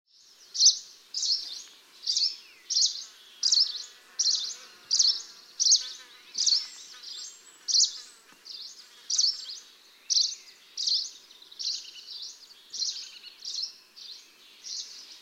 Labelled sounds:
Greenish Warbler (Phylloscopus trochiloides)
- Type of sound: call
- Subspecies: obscuratus
- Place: Beishan National Forest Park, Qinghai, China
- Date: 2019-07-07 08:00